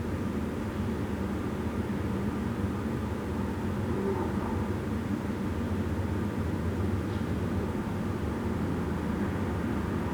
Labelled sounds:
Eurasian Eagle-Owl (Bubo bubo)
- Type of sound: song